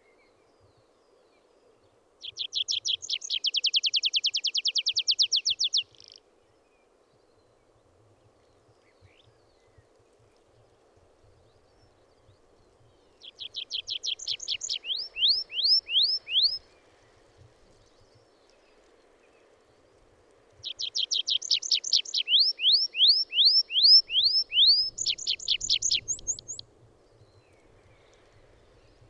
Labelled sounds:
Tree Pipit (Anthus trivialis)
- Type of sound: song